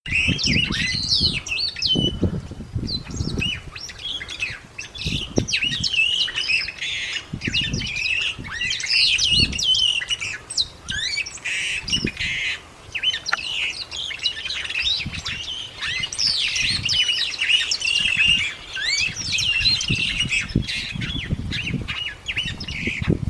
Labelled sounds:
Yellow-rumped Marshbird (Pseudoleistes guirahuro)
- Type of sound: song
- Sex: male
- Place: Laurentino, Santa Catarina, Brazil
- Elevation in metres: 650
- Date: 2019-07-16 11:30